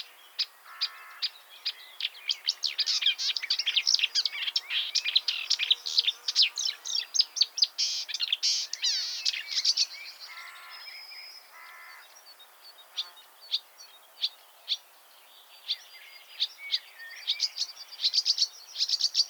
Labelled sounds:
Marsh Warbler (Acrocephalus palustris)